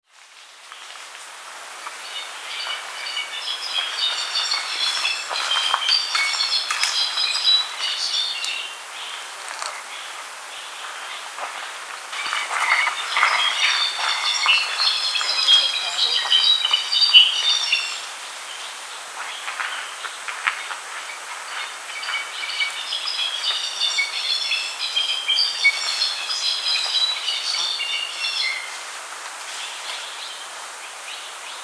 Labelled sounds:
Brown-backed Solitaire (Myadestes occidentalis)
- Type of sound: song
- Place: Ramsey Canyon, United States
- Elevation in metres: 1650
- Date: 2009-07-19 11:30
- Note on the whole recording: Potential first acceptable record for United States found three days previously in nearby Miller Canyon. Interval between songs artificially brief due to editing